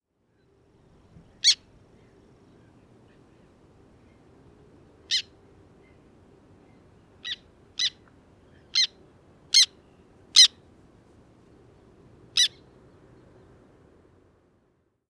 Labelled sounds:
Black Tern (Chlidonias niger)
- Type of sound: flight call
- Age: adult
- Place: Aardlapalu, Kastre Rural Municipality, Tartu maakond, Estonia
- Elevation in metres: 30
- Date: 2021-07-18 06:30
- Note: Krik-calls. HPF